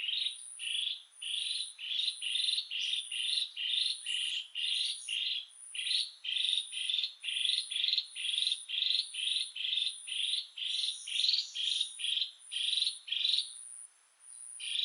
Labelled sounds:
Buff-breasted Babbler (Pellorneum tickelli)
- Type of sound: alarm call